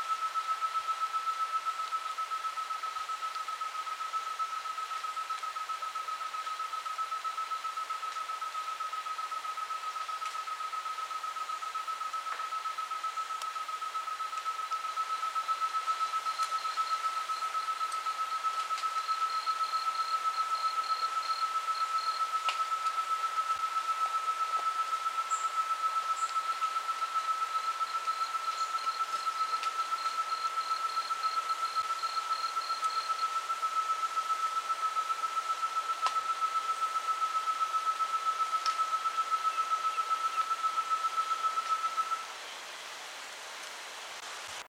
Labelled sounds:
Barred Antthrush (Chamaeza mollissima)
- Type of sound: song